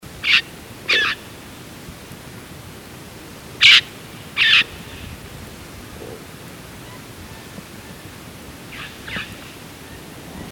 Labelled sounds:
White-capped Parrot (Pionus seniloides)
- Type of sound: flight call, flight calls
- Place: Imbabura: 10 km NW Cuellaje, Cord. de Toisan, Ecuador
- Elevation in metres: 3100
- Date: 1991-09-14